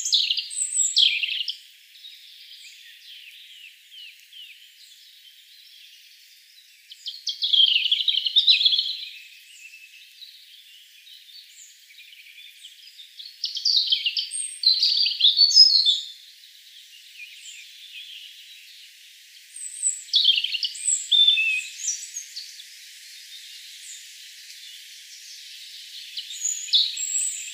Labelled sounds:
European Robin (Erithacus rubecula)
- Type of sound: song